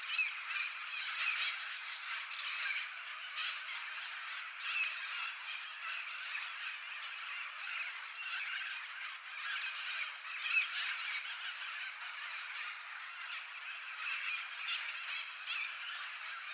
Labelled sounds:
Moss-backed Sparrow (Arremon dorbignii)
- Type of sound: song